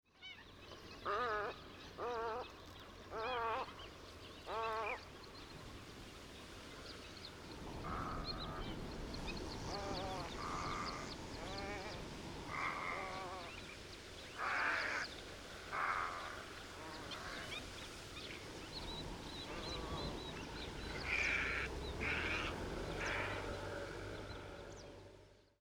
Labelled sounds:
Great Egret (Ardea alba)
- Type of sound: call
- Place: Horolazim wetland, Khuzestan Province, Iran
- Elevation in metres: 0
- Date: 2017-04-14 10:23